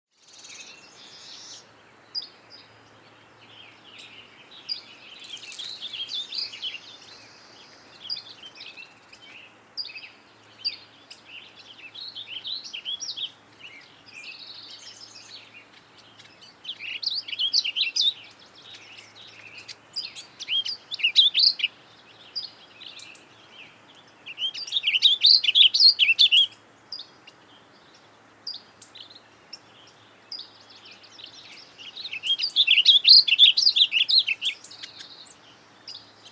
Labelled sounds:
Warbling Vireo (Vireo gilvus)
- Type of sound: call, flight call, song
- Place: Grand Teton National Park, Death Canyon Trail, Teton County, Wyoming, United States
- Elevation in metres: 2200
- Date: 2015-06-01 07:19
- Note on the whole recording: two birds, both calling with some in flight, one bird singing